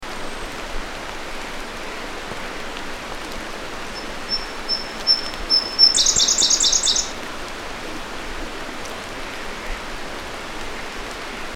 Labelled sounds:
Indian Blue Robin (Larvivora brunnea)
- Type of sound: song
- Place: Foping Nature Reserve, Qinling Mountains, Shaanxi, China
- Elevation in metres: 1750
- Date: 2012-05-24 12:00